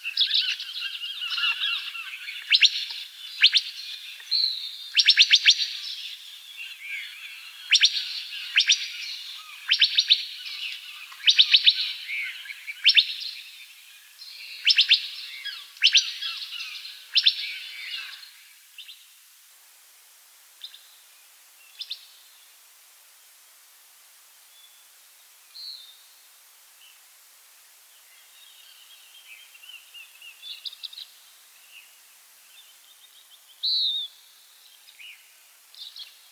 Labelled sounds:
Western Wood Pewee (Contopus sordidulus)